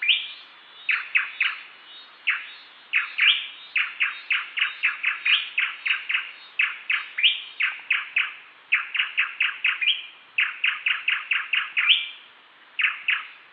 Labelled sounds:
Blue-backed Manakin (Chiroxiphia pareola)
- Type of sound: call